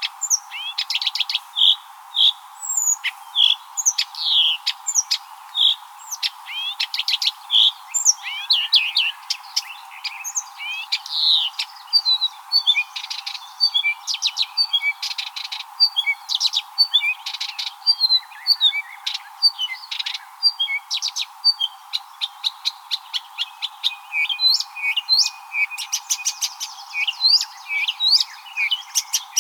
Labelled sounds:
Blyth's Reed Warbler (Acrocephalus dumetorum)
- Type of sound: song